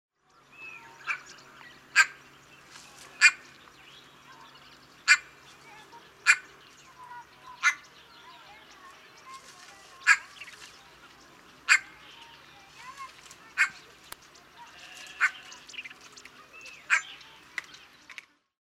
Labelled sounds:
White-bellied Go-away-bird (Crinifer leucogaster)
- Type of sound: call
- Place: Awash National Park, Ethiopia
- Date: 2015-12-05 8:00